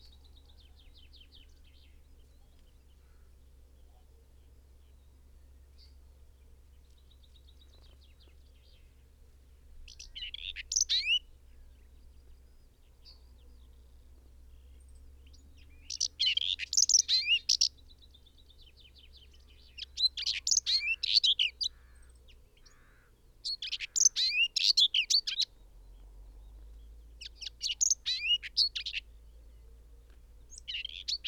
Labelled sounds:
Common Whitethroat (Curruca communis)
- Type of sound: song